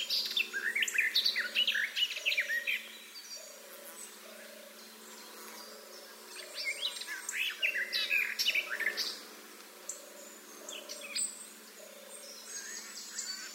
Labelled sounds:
Garden Warbler (Sylvia borin)
- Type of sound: song